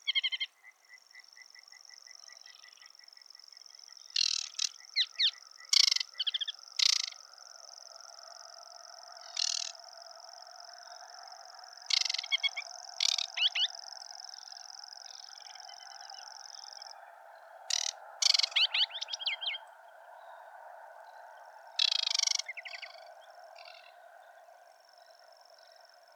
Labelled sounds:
Aquatic Warbler (Acrocephalus paludicola)
- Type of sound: song